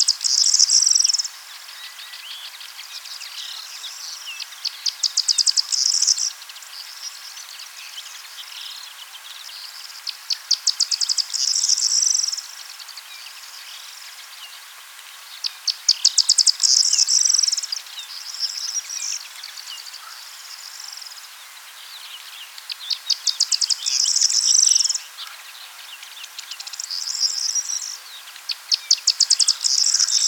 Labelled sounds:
Corn Bunting (Emberiza calandra)
- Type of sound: song